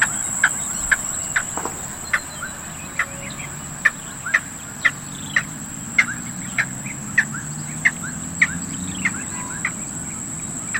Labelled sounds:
Cinnamon Bittern (Ixobrychus cinnamomeus)
- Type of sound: alarm call, flight call
- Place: Penampang Rice Paddies, Penampang, Sabah, Malaysia
- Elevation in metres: 10
- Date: 2013-08-13 16:00